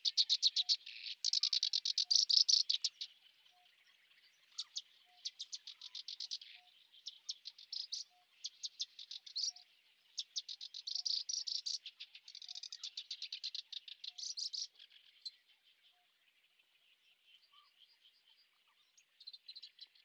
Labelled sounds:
Black-browed Reed Warbler (Acrocephalus bistrigiceps)
- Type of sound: song